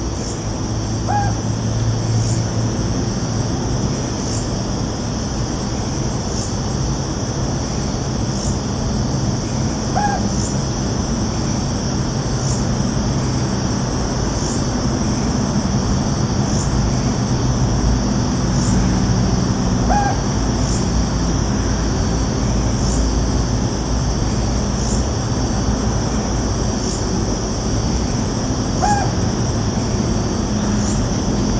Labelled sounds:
Sunda Scops Owl (Otus lempiji)
- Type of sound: song
- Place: Mount Faber Park, Singapore
- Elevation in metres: 100
- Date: 2021-05-06 20:00